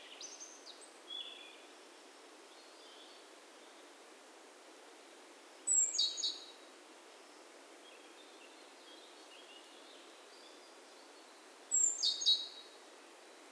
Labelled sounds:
Great Tit (Parus major)